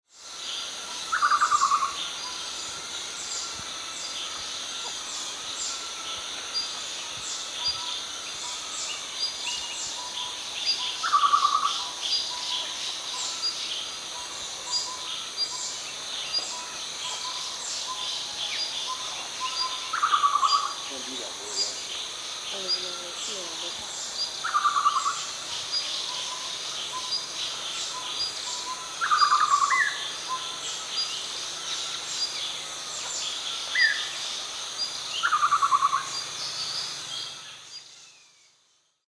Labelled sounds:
Red-billed Scimitar Babbler (Pomatorhinus ochraceiceps)
- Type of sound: song
- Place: Nanjingli Ridge, north of Ruili, China
- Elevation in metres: 1400
- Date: 2008-05-30 15:35